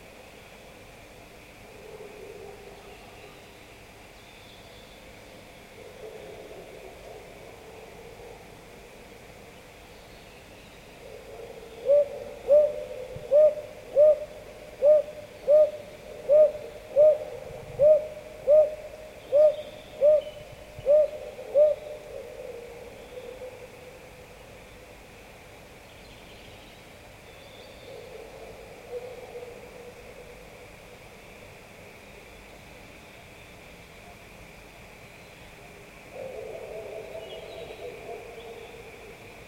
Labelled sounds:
Northern Boobook (Ninox japonica)
- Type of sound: song